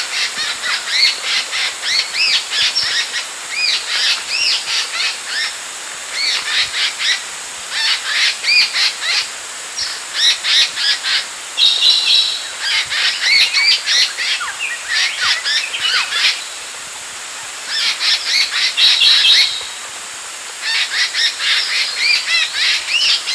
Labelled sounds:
Ashy-headed Laughingthrush (Argya cinereifrons)
- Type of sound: call
- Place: Martin's Lodge area, Sri Lanka
- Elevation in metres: 440
- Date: 2007-03-08 10:00
- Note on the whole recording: More than 10 birds in lower storey. A few 100m below the old entrance gate